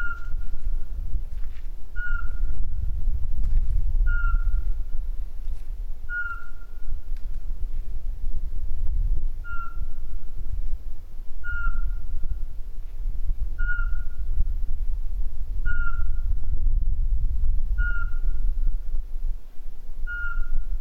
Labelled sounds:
Eurasian Pygmy Owl (Glaucidium passerinum)